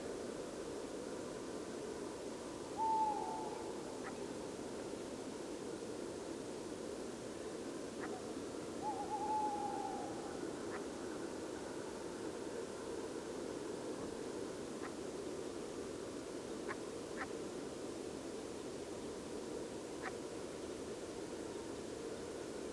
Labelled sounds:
Brant Goose (Branta bernicla)
- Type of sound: contact calls, flight call, nocturnal flight calls
- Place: Belz, Morbihan, Bretagne, France
- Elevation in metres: 10
- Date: 2019-10-03 03:00